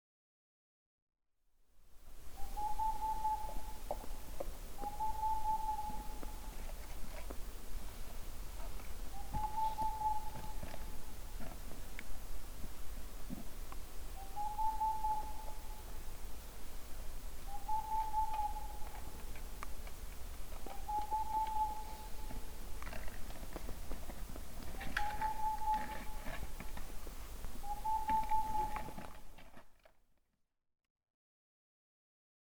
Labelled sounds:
Boreal Owl (Aegolius funereus)
- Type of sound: call
- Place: Libavá, Olomouc District, Olomouc Region, Czech Republic
- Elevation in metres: 650
- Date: 2017-03-25 19:00